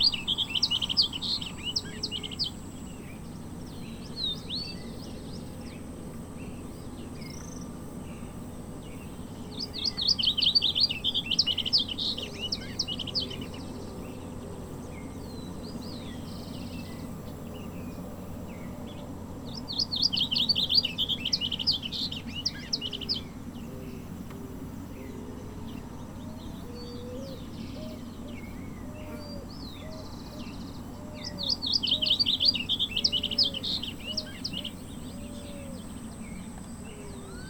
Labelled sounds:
Southern Yellowthroat (Geothlypis velata)
- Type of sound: song